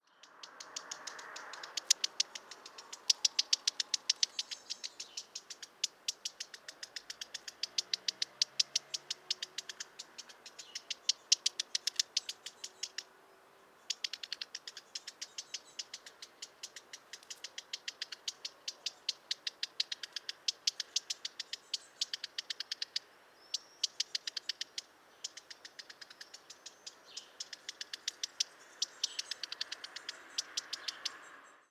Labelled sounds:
Common Redstart (Phoenicurus phoenicurus)
- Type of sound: alarm call
- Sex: male
- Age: adult
- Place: Tartu, Tartu linn, Tartu maakond, Estonia
- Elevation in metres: 70
- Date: 2022-06-28 12:00